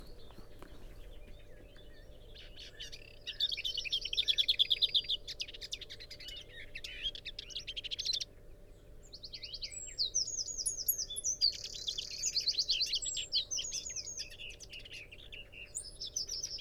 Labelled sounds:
Lesser Whitethroat (Curruca curruca)
- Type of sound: song
- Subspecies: curruca
- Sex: male
- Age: adult
- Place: Ryedale District, (near Helperthorpe), North Yorkshire, England, United Kingdom
- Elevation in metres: 100
- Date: 2022-04-29 06:36